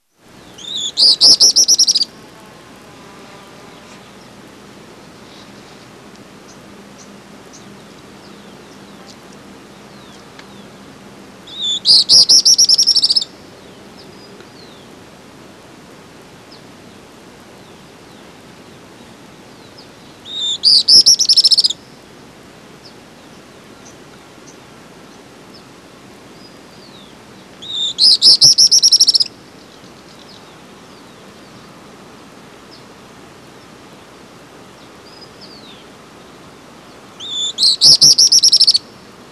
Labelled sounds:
Rusty-fronted Canastero (Asthenes ottonis)
- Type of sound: song
- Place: Huacarpay surrounding area - Cusco, Peru
- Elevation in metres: 3150
- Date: 2006-02-14 08:00
- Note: 5 songs in response to playback